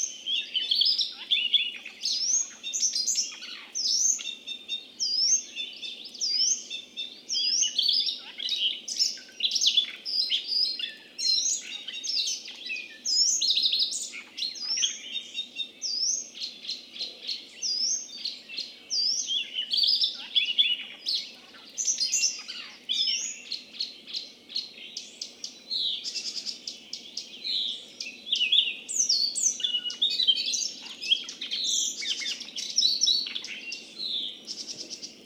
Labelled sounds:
Siberian Rubythroat (Calliope calliope)
- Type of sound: song